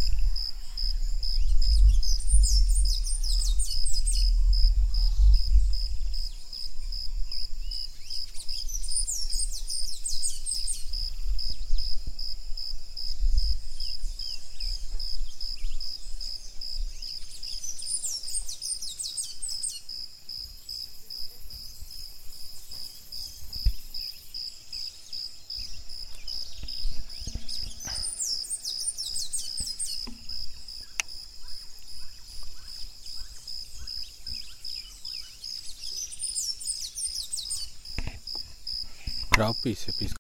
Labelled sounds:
Blue-grey Tanager (Thraupis episcopus)
- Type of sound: call